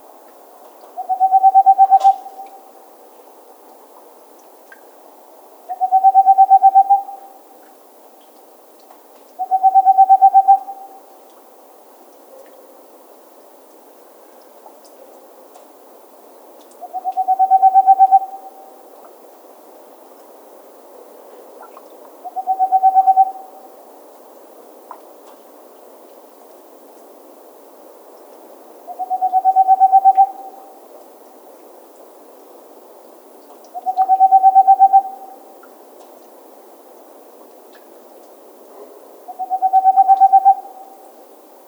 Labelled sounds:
Boreal Owl (Aegolius funereus)
- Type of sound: song